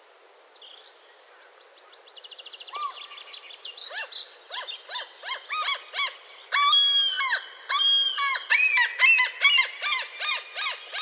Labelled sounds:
Common Gull (Larus canus)
- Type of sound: call, flight call, song
- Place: Enonkoski kirkonkylä, Southern Savonia, Finland
- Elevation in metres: 80
- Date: 2016-05-28 07:37